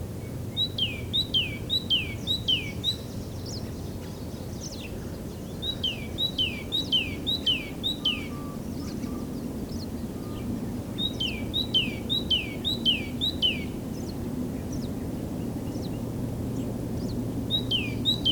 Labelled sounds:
Great Tit (Parus major)